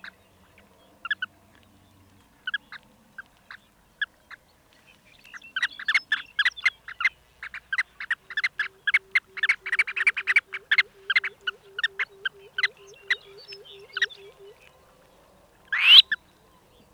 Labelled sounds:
Red Phalarope (Phalaropus fulicarius)
- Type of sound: call